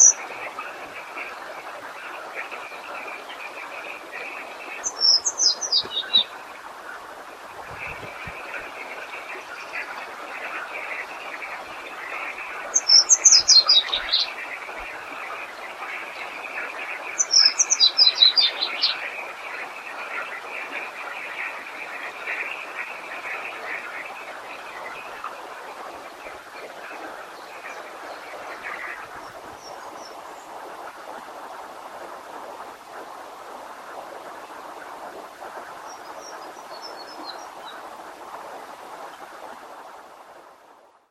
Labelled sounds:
Semicollared Flycatcher (Ficedula semitorquata)